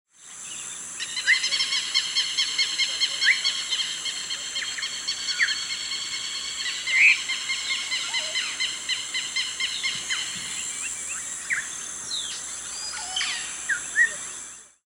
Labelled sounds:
Southern Lapwing (Vanellus chilensis)
- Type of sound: call
- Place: Two tanks road, Chiriqui Grande, Panama
- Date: 2015-03-04 17:00